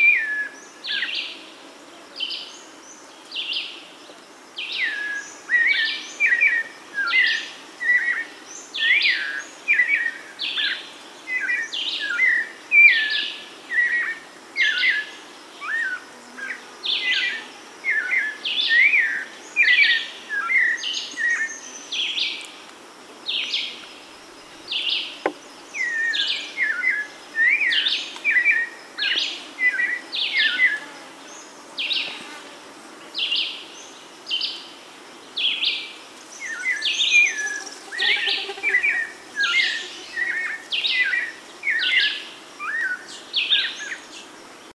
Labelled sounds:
White-necked Thrush (Turdus albicollis)
- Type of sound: song